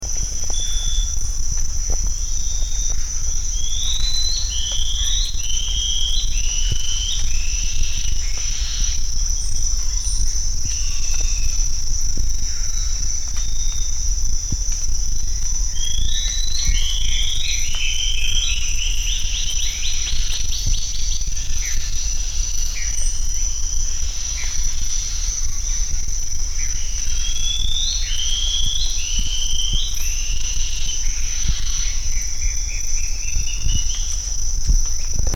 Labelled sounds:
White-throated Antbird (Oneillornis salvini)
- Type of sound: song
- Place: Tahuayo Lodge, Loreto, Peru
- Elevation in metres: 200
- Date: 2005-07-17 6:45
- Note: Not seen, ID by the local guide